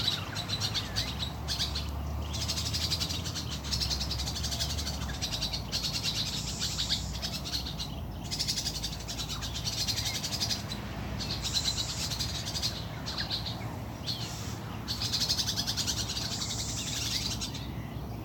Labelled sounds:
White-gaped Honeyeater (Stomiopera unicolor)
- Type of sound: call